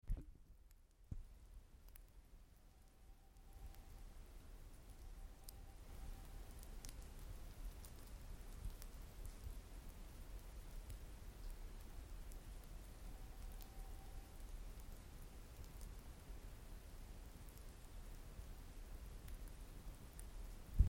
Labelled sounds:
Boreal Owl (Aegolius funereus)
- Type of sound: call
- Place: Hronov, Náchod District, Hradec Králové Region, Czech Republic
- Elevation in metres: 500
- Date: 2017-02-17 17:45